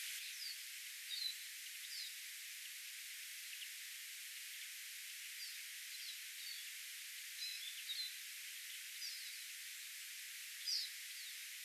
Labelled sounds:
Eurasian Siskin (Spinus spinus)
- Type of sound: call
- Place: Siebentischwald, Augsburg, Bavarian Swabia, Bavaria(katta 1), Germany
- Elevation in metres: 500
- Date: 2016-02-11 08:00